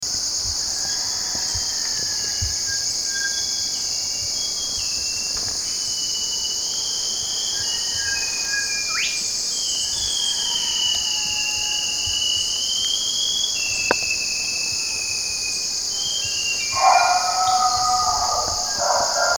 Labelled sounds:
Black Shama (Copsychus cebuensis)
- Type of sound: song
- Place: Nug-as, Alcoy, Cebu, Philippines
- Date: 1999-01-02
- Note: Bird singing